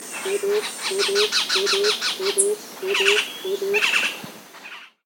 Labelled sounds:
Gilded Barbet (Capito auratus)
- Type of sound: song
- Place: Napo: V.Sumaco: 1 km S "Wild Sumaco Lodge", Ecuador
- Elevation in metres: 1500
- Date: 2017-10-19 08:45